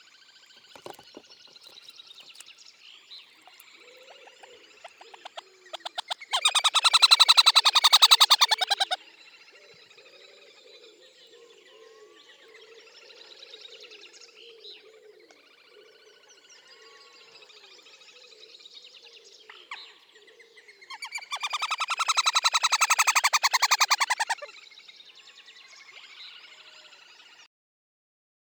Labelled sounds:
Little Grebe (Tachybaptus ruficollis)